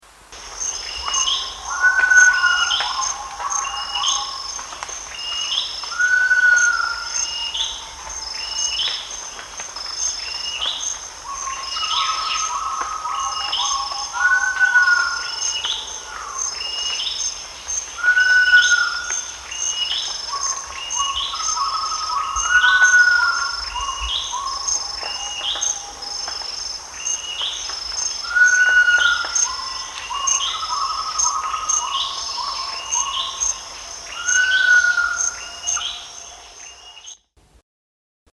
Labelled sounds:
Giant Pitta (Hydrornis caeruleus)
- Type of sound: song
- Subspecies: hosei
- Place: Danum Valley, Sabah, Borneo, Malaysia
- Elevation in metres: 240
- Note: 2-3 second long whistle